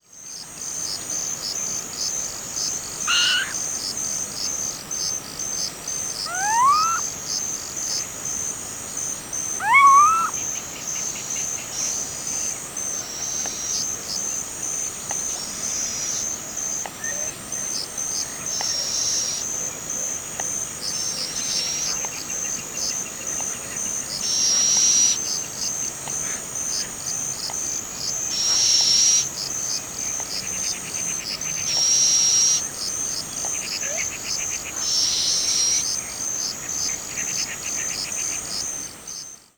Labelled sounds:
Little Owl (Athene noctua)
- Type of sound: begging call, call
- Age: adult, nestling
- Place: Marjal dels Moros (Sagunt), Valencia, Comunidad Valenciana, Spain
- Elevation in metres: 0
- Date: 2020-07-06 21:49
- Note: Grabado en las inmediaciones del nido